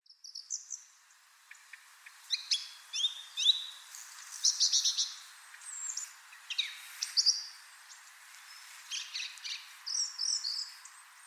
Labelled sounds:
Song Thrush (Turdus philomelos)
- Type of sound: song
- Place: Genneper Parken, Eindhoven, Noord-Brabant, Netherlands
- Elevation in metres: 20
- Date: 2023-02-04 11:33